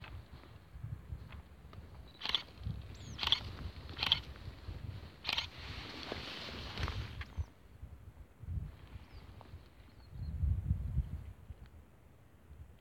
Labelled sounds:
Red-throated Pipit (Anthus cervinus)
- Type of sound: flight call
- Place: Gmina Biskupiec (near Piotrowice), nowomiejski, warmińsko-mazurskie, Poland
- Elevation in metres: 90
- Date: 2015-10-04 10:30